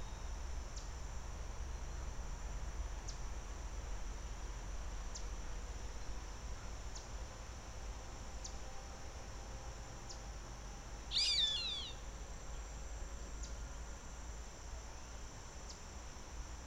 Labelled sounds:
Roadside Hawk (Rupornis magnirostris)
- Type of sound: song